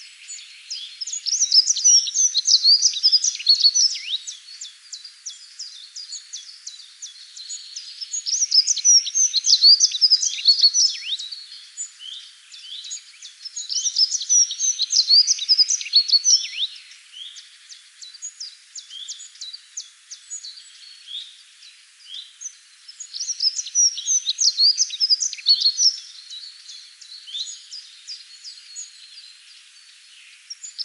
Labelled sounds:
Dunnock (Prunella modularis)
- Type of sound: song